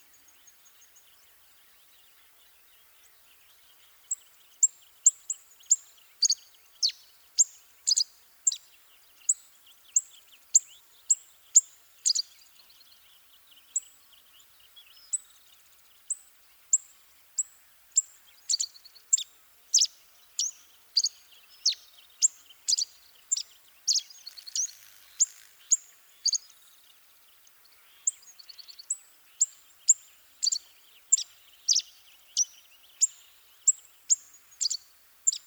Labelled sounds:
Botteri's Sparrow (Peucaea botterii)
- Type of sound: song